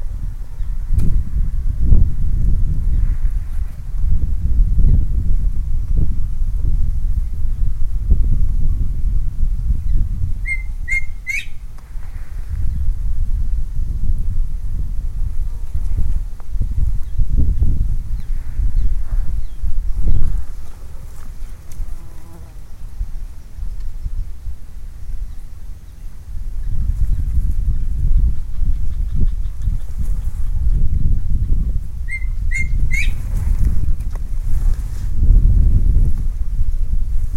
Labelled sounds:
Crested Bobwhite (Colinus cristatus)
- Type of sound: song